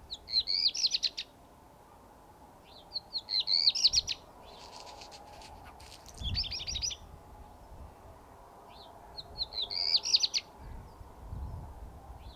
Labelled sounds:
Black Redstart (Phoenicurus ochruros)